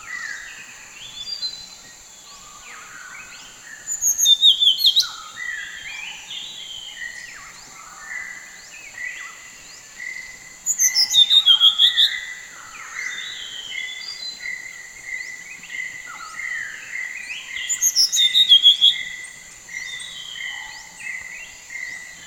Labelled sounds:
Blue-throated Blue Flycatcher (Cyornis rubeculoides)